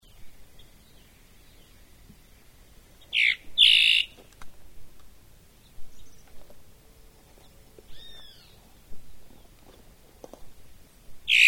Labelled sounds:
Chalk-browed Mockingbird (Mimus saturninus)
- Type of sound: call, song, calls, and song phrase
- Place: Canudos, Bahia, Brazil
- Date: 2001-04-15 12:45